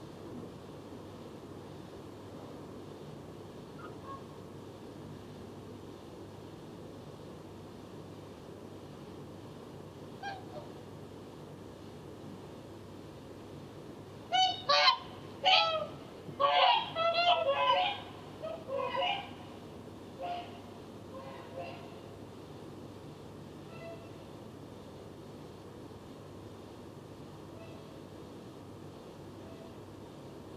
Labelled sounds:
Whooper Swan (Cygnus cygnus)